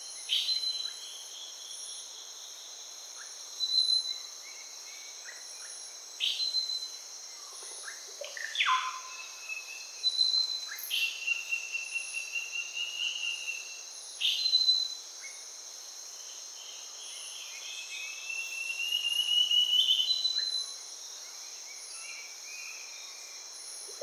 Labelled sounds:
Olivaceous Flatbill (Rhynchocyclus olivaceus)
- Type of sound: song